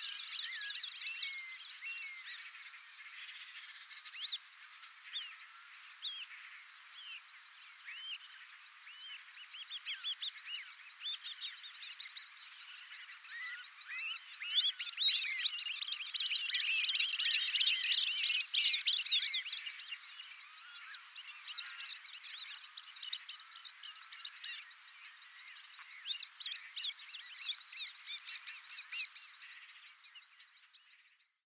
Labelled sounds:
Biscutate Swift (Streptoprocne biscutata)